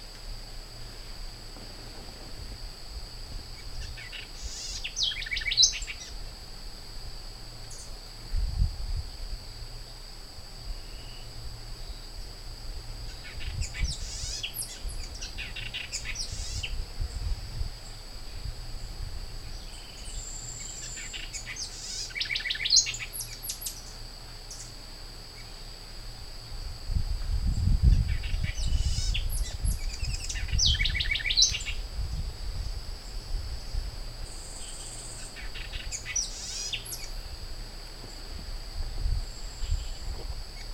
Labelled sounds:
House Wren (Troglodytes aedon)
- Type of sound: song